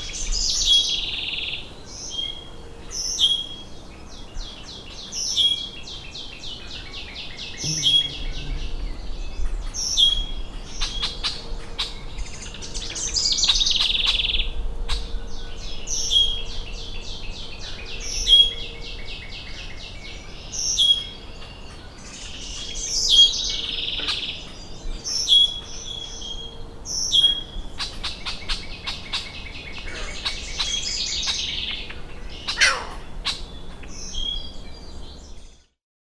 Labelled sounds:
Green Heron (Butorides virescens)
- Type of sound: song